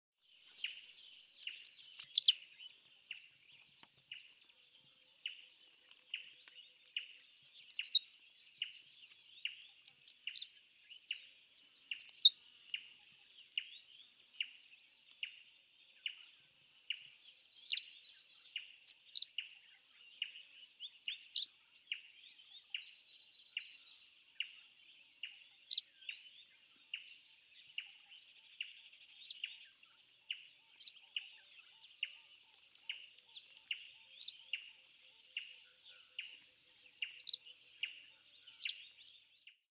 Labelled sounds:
Pink-breasted Lark (Calendulauda poecilosterna)
- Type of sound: song
- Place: Near Lembeni, Kilimanjaro, Tanzania
- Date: 2019-11-07 07:00
- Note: Song of two birds from the ground